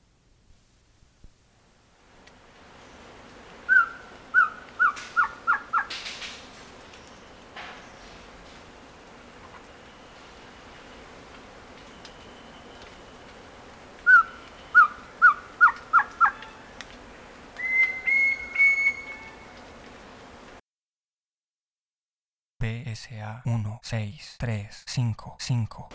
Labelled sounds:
Ringed Woodpecker (Celeus torquatus)
- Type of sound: song